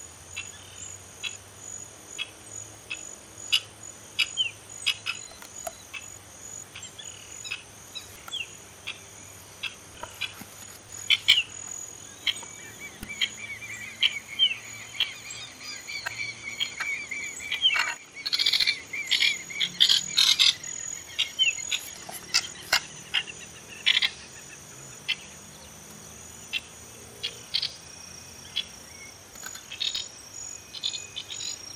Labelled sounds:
Amazon Kingfisher (Chloroceryle amazona)
- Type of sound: song